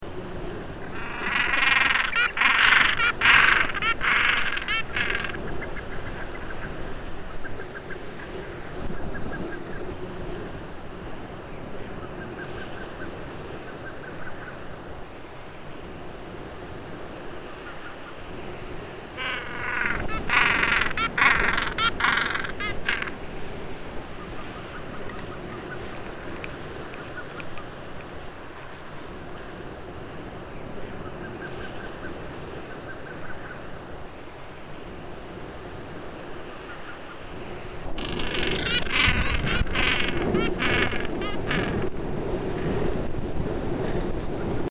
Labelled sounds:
Gentoo Penguin (Pygoscelis papua)
- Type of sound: song
- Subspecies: papua
- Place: Isla Martillo, Estancia Haberton, Tierra del Fuego, Argentina
- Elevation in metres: 0
- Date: 2011-11-02 17:00
- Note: natural vocalization; 'song' from a pair of birds in a larger colony (~35 individuals). While singing they would display by pointing their bills straight up. Rather extreeme wind noise in the background